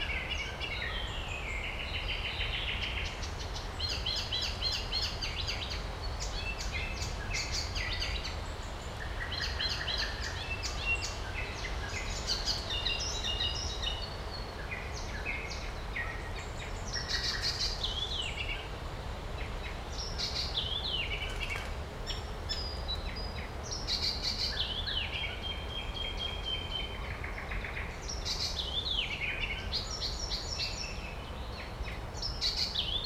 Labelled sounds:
Icterine Warbler (Hippolais icterina)